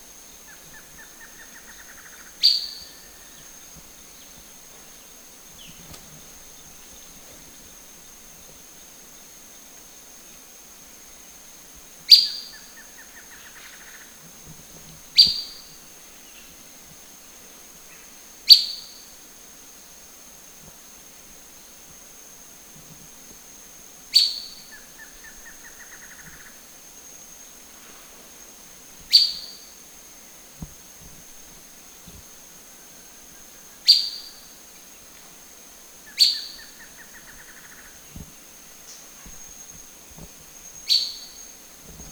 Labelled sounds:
Olivaceous Woodcreeper (Sittasomus griseicapillus)
- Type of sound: call